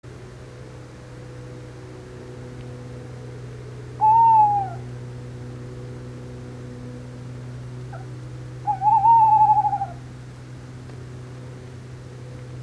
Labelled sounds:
Tawny Owl (Strix aluco)
- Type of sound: song
- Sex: male
- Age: adult
- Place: Novinskiy, Kamyzyaksky District, Astrakhanskaya oblast', Russian Federation
- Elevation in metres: -30
- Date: 2021-09-27 22:30